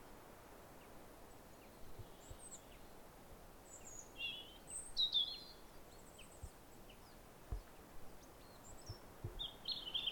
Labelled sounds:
European Robin (Erithacus rubecula)
- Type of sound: song